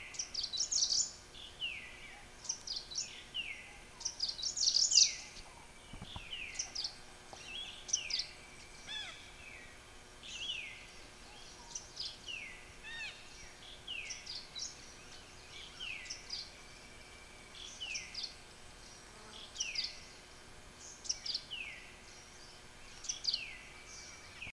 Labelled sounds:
Grey-breasted Prinia (Prinia hodgsonii)